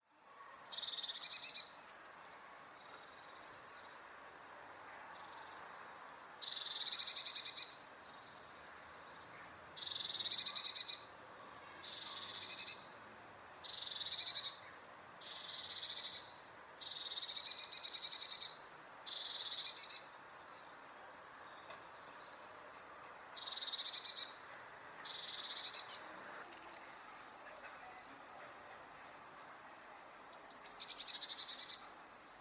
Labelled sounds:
Eurasian Blue Tit (Cyanistes caeruleus)
- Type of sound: call
- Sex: male
- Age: adult
- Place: Genneper Parken, Eindhoven, Noord-Brabant, Netherlands
- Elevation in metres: 20
- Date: 2020-06-15 11:37